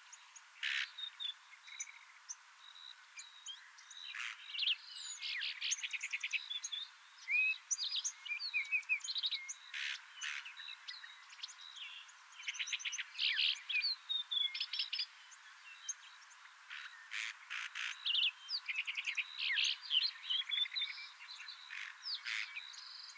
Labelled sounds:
Lark Sparrow (Chondestes grammacus)
- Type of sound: song